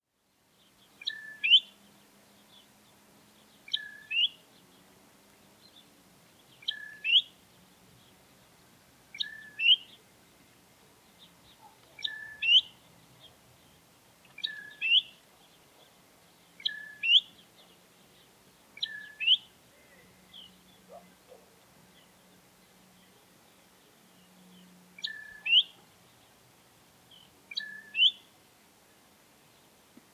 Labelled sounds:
Iberian Grey Shrike (Lanius meridionalis)
- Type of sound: call
- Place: Terrenho (near Casas de Moreira), Trancoso, Guarda, Portugal
- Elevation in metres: 700
- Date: 2021-12-19 15:30
- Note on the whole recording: High-pass 500hz Noise-reduction -10db Normalized -10db